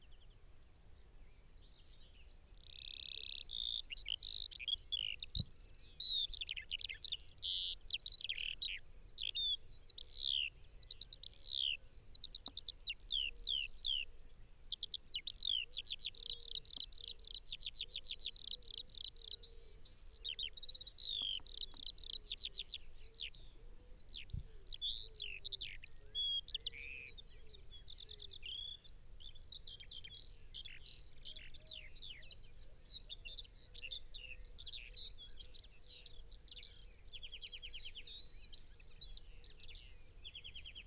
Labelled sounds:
Eurasian Skylark (Alauda arvensis)
- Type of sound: song
- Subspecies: arvensis
- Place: Ryedale District (near East Lutton), North Yorkshire, England, United Kingdom
- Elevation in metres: 90
- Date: 2023-05-07 08:09